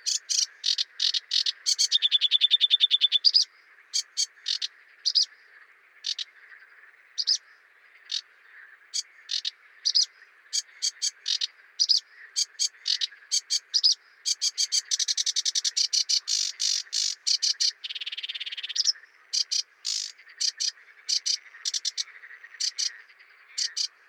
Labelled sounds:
Sedge Warbler (Acrocephalus schoenobaenus)
- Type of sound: song